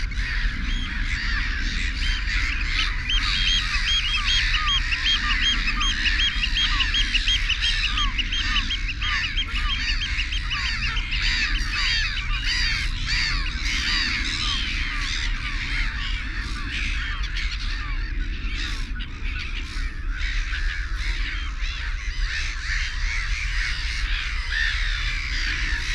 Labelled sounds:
Black-headed Gull (Chroicocephalus ridibundus)